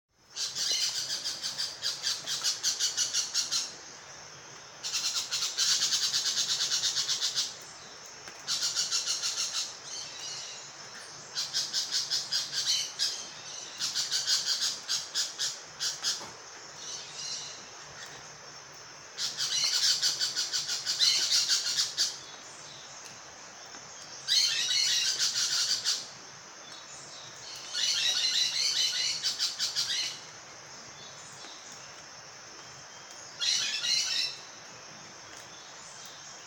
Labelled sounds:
Orange-chinned Parakeet (Brotogeris jugularis)
- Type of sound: song
- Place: El Valle de Antón, Coclé Province, Panama
- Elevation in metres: 600
- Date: 2021-08-17 08:10